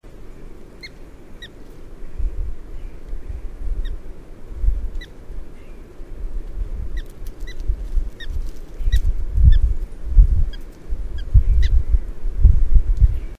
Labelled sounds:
Des Murs's Wiretail (Sylviorthorhynchus desmurii)
- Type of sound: alarm call
- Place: Parque Alerce Andino, Chile
- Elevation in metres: 130
- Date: 2006-02-04